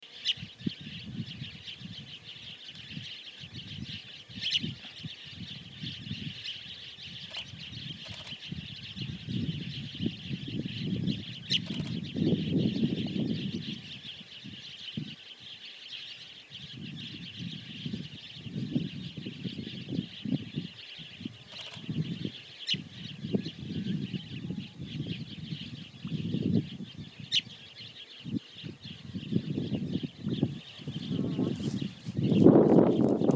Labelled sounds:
White-browed Woodswallow (Artamus superciliosus)
- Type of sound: call
- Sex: male
- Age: adult
- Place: Ouyen, Mildura Rural City, Victoria, Australia
- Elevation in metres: 80
- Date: 2022-03-14 08:06